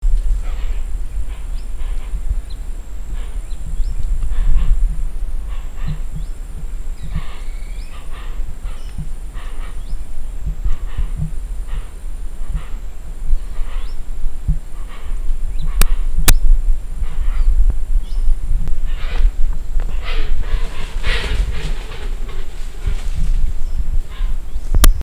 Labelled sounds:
Hoatzin (Opisthocomus hoazin)
- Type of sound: alarm call
- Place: Ramal Seringal Cachoeira, Xapuri, Acre, Brazil
- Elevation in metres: 260
- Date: 2013-06-23 07:00